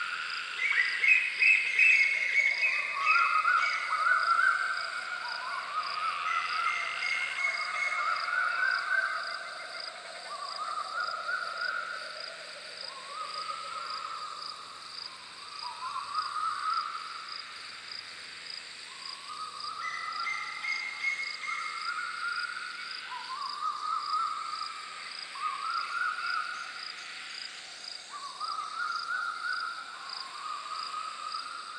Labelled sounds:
Pacific Koel (Eudynamys orientalis)